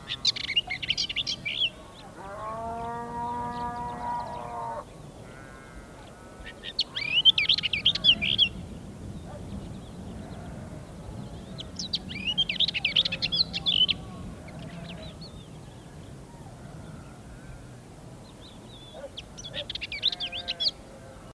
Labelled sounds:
Lesser Whitethroat (Curruca curruca)
- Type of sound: song